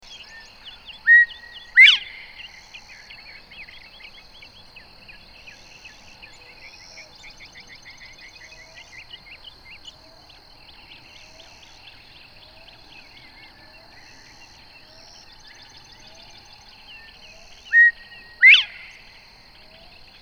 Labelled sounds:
Northern Bobwhite (Colinus virginianus)
- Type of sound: song
- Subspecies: floridanus
- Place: Three Lakes WMA, Prairie Lakes Unit, Osceola Co., Florida, United States
- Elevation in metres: 20
- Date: 2012-05-21 06:00
- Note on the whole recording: natural vocalization; song from a male bird perched near the top of a medium-height pine, in pine-palmetto savannah